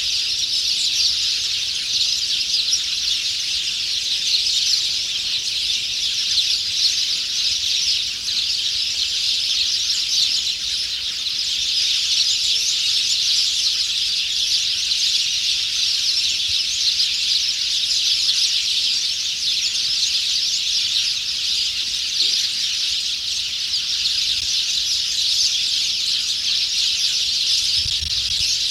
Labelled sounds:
Spanish Sparrow (Passer hispaniolensis)
- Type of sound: dawn chorus